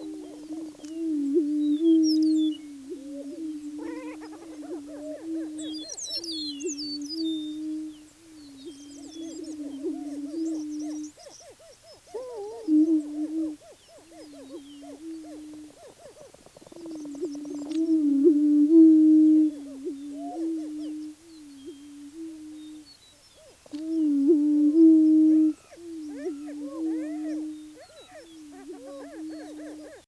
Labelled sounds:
Greater Prairie Chicken (Tympanuchus cupido)
- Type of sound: song